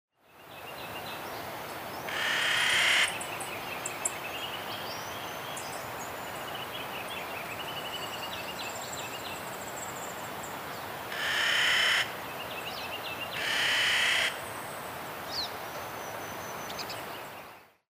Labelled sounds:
Clark's Nutcracker (Nucifraga columbiana)
- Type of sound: call
- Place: Grand Teton National Park, Lupine Meadows Trail, Teton County, Wyoming, United States
- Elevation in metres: 2100
- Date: 2015-06-01 08:49
- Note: seen present but not seen calling